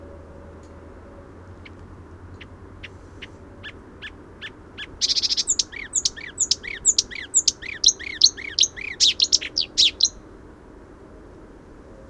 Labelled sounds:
Marsh Warbler (Acrocephalus palustris)
- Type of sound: song
- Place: Sørumsneset, Skedsmo, Akershus, Norway
- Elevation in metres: 110
- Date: 2013-06-09 23:42